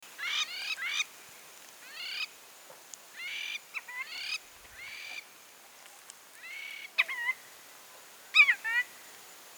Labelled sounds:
Senegal Lapwing (Vanellus lugubris)
- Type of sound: alarm call, call, flight call
- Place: Kruger Park (near Sabie Park), Ehlanzeni, Mpumalanga, South Africa
- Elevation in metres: 300
- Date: 2018-07-26 17:51
- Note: A Senegal Lapwing at sundown at Sabi Sabi. The calls at 3.8 sec., 7.0 sec., and 8.4 sec. are typical of this species. Crowned Lapwing also in this cut